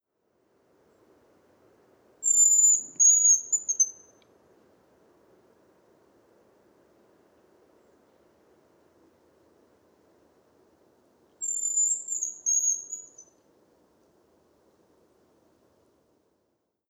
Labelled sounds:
Hazel Grouse (Tetrastes bonasia)
- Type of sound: song
- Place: Bäcksjön, Umeå, Västerbottens län, Sweden
- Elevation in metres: 70
- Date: 2019-12-05 10:00